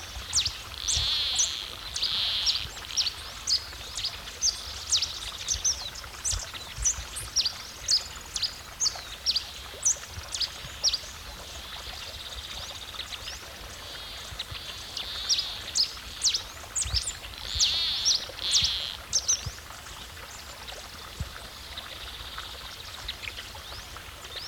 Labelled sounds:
Tucuman Mountain Finch (Poospiza baeri)
- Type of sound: song